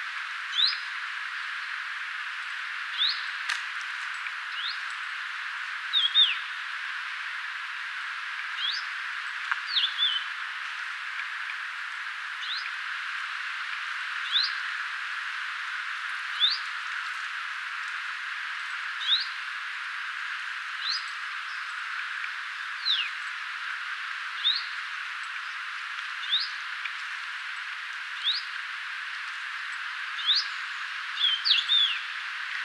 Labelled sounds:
Common Rosefinch (Carpodacus erythrinus)
- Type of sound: call